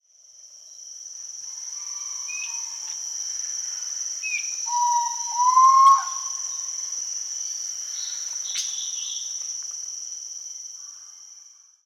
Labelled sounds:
Malayan Peacock-Pheasant (Polyplectron malacense)
- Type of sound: song
- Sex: male
- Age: adult
- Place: Krau Wildlife Reserve, Malaysia
- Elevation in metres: 240
- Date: 2019-12-23 08:30